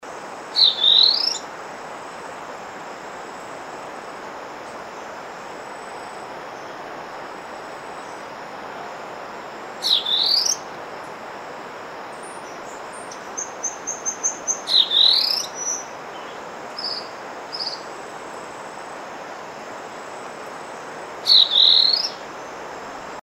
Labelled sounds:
Rufous-breasted Wren (Pheugopedius rutilus)
- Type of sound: call
- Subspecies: hyperythrus
- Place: Los Cusingos, Alexander Skutch Farm, Costa Rica
- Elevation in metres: 800
- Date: 2012-07-07